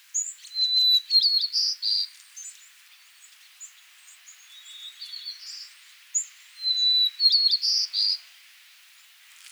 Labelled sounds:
White-crowned Sparrow (Zonotrichia leucophrys)
- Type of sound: flight call, song
- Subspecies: gambelii
- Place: Boulder, Boulder County, Colorado, United States
- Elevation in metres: 1600
- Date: 2015-10-18 08:50
- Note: "Gambel's" White-crowned Sparrows on fall migration in Colorado often sing. The near bird sings twice, each time preceded by a flight call. Other "Gambel's" White-crowned Sparrows can be heard in the background